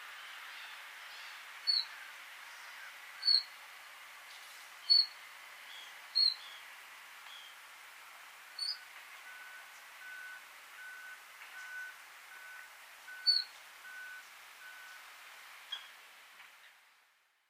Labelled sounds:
Common Chiffchaff (Phylloscopus collybita)
- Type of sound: call
- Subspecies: tristis
- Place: Cotswold District (near Shorncote), Gloucestershire, England, United Kingdom
- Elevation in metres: 90
- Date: 2014-11-26 15:30
- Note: Bird was also a Siberian plumage wise